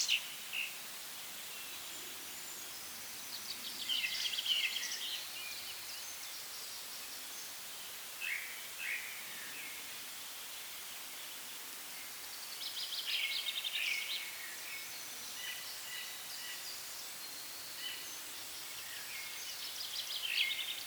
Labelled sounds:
Ring Ouzel (Turdus torquatus)
- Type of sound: song